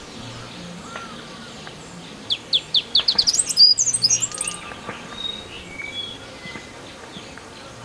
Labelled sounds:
Marico Sunbird (Cinnyris mariquensis)
- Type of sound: call
- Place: West Kanyada (near Rodi Kopany), Asego, Homa Bay County, Kenya
- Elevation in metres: 1400
- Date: 2023-05-30 08:00